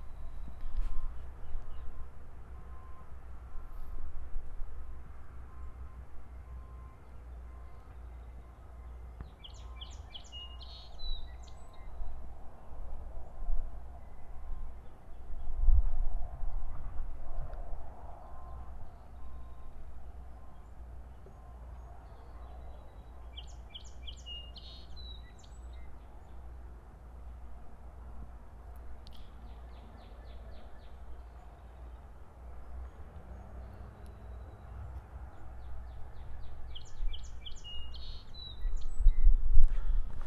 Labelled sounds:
Song Sparrow (Melospiza melodia)
- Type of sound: song